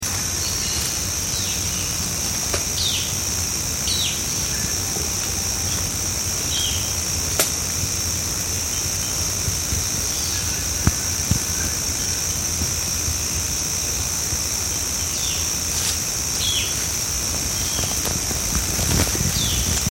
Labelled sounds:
Golden-headed Manakin (Ceratopipra erythrocephala)
- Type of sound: call
- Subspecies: berlepschi
- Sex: male
- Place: Cordillera Escalera, Koepcke's Hermit feeding station, San Martin, Peru
- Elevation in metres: 750
- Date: 2017-07-26 15:30